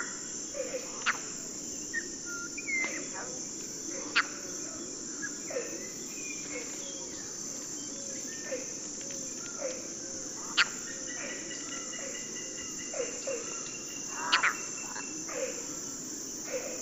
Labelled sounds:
Golden Myna (Mino anais)
- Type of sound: call